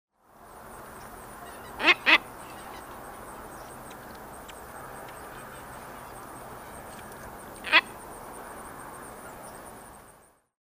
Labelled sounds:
White-faced Ibis (Plegadis chihi)
- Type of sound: call
- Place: Pintail Loop, Cameron Prairie NWR, Cameron Parish, LA, United States
- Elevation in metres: 0
- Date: 2016-12-17 11:30